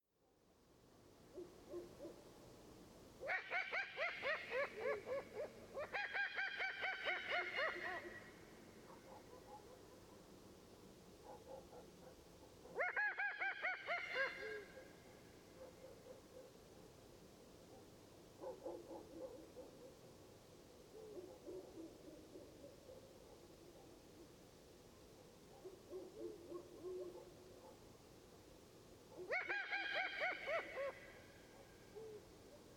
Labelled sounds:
Eurasian Eagle-Owl (Bubo bubo)
- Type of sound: call, song
- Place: Baix Camp (near Riudecols), Tarragona, Catalunya, Spain
- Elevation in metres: 320
- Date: 2020-01-06 06:00